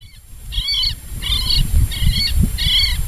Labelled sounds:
Southern Lapwing (Vanellus chilensis)
- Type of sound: flight call
- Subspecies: chilensis
- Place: Wetland El Yali, Las Salinas Quinta Region, Chile
- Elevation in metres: 20
- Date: 2007-04-19 12:00